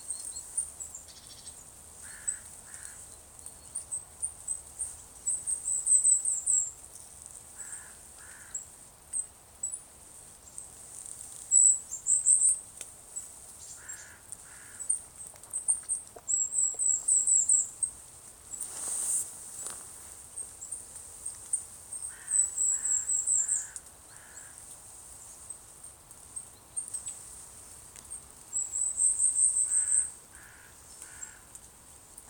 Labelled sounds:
Goldcrest (Regulus regulus)
- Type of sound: call